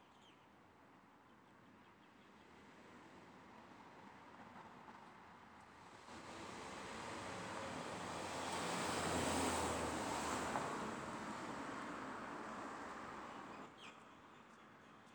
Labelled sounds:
Common Myna (Acridotheres tristis)
- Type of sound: song